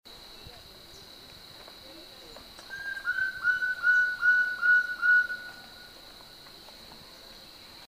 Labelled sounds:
Lesser Bird-of-paradise (Paradisaea minor)
- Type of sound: call
- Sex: male
- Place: Kama Village nr Mt Hagen Enga province, Papua New Guinea
- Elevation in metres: 1500
- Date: 2009-07-08 08:00